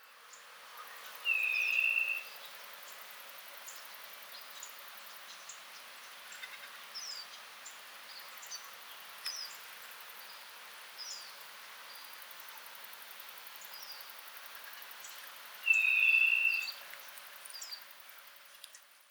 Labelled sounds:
Ocellated Quail (Cyrtonyx ocellatus)
- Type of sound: song
- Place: Volcan de Agua (North flank), Antigua, Guatemala
- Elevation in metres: 1800
- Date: 2017-11-04 08:30